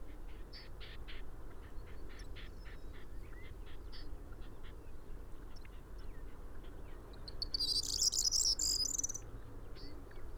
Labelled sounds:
Corn Bunting (Emberiza calandra)
- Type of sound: song